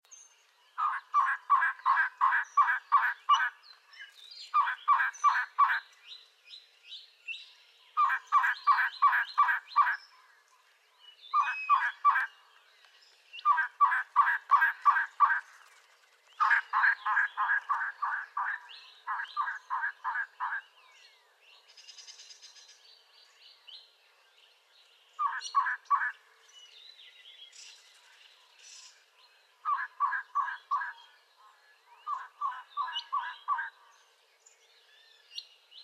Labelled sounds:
Elegant Trogon (Trogon elegans)
- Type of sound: song
- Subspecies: ambiguus
- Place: Panuco Road, Sinaloa, Mexico
- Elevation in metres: 600
- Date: 2019-04-22 07:00
- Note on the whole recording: male; another off mic; interval shortened at 0:57; at about 1:55 the primary bird flew downslope out of view and joined other bird(s) in increased vocal interactions; worst passing vehicle edited out at 5:30 (11 seconds)